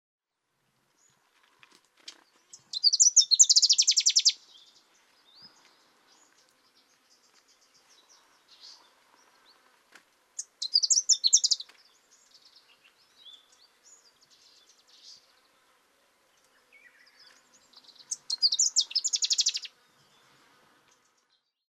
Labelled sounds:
Variable Sunbird (Cinnyris venustus)
- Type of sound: song
- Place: Harenna Forest, Ethiopia
- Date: 2015-12-10 11:00